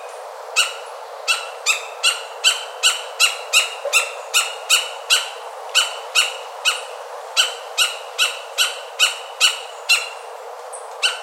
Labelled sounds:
Puerto Rican Woodpecker (Melanerpes portoricensis)